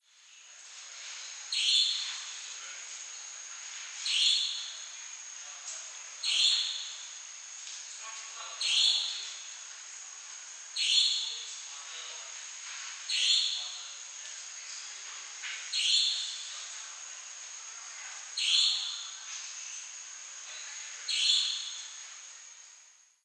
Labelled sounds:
Savanna Nightjar (Caprimulgus affinis)
- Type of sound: song
- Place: Singapore
- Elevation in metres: 40
- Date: 2019-12-14 22:30